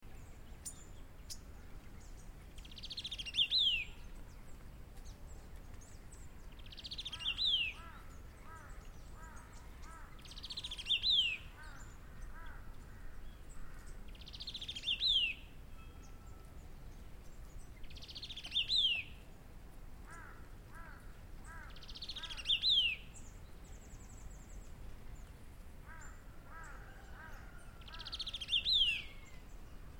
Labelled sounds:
Streaked Laughingthrush (Trochalopteron lineatum)
- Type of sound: call, song
- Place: Sarahan, Shimla, Himachal Pradesh, India
- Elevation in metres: 2200
- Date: 2012-12-17 16:00